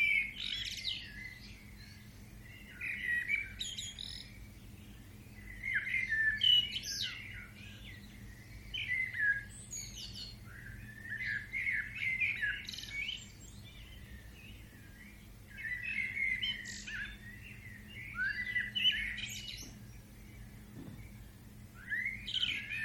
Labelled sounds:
Common Blackbird (Turdus merula)
- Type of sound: song